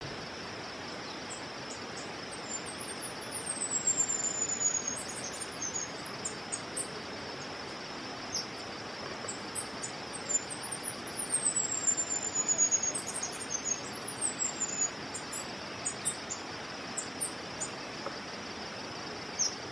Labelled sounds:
Golden-eyed Flowerpiercer (Diglossa glauca)
- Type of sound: song
- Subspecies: tyrianthina
- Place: V/ Patoyaco San Francisco, Putumayo, Colombia
- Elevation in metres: 1800
- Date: 2015-11-24 08:30